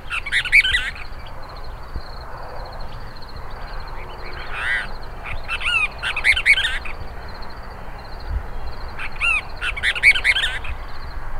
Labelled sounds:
Cassin's Kingbird (Tyrannus vociferans)
- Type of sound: dawn song